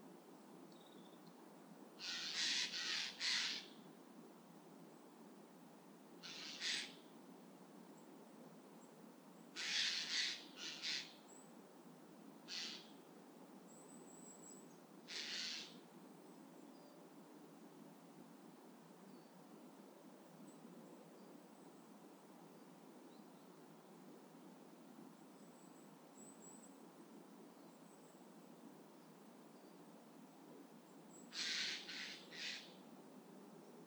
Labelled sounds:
Eurasian Jay (Garrulus glandarius)
- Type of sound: alarm call